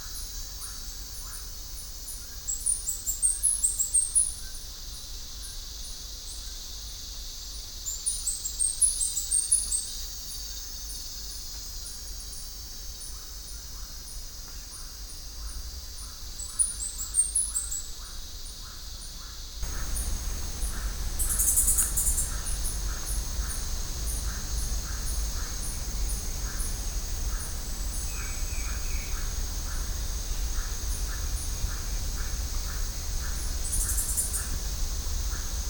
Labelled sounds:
Orange-billed Sparrow (Arremon aurantiirostris)